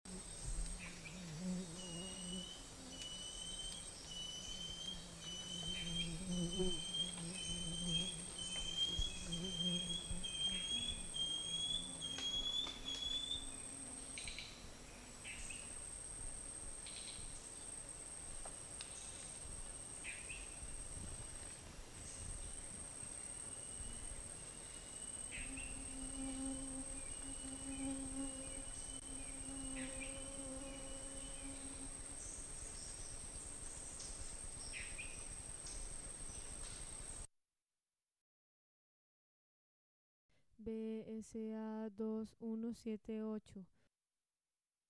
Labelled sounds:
Banded Antbird (Dichrozona cincta)